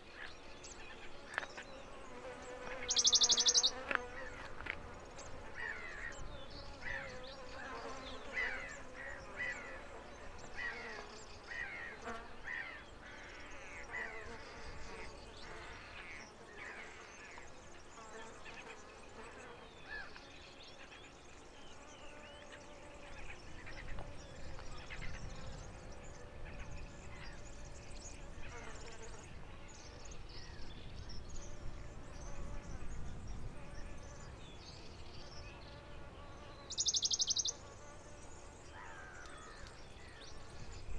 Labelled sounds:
Western Bonelli's Warbler (Phylloscopus bonelli)
- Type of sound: song